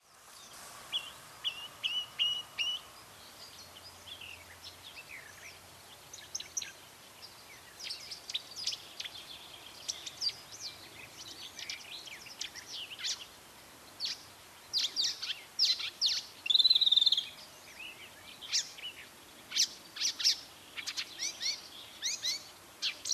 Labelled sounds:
Marsh Warbler (Acrocephalus palustris)
- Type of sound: song
- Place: Heidenheim (near Sontheim), Stuttgart, Baden-Wurttemberg, Germany
- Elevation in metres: 440
- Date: 2013-06-15 19:30
- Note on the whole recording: Farmland and shrubbery